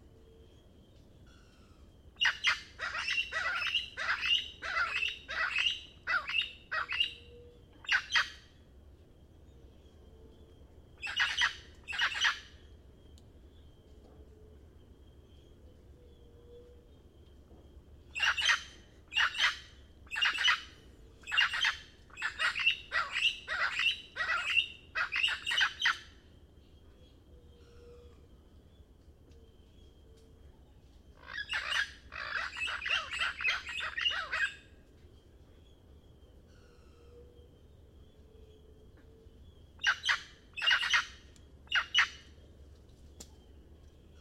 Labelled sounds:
Red-lored Amazon (Amazona autumnalis)
- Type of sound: song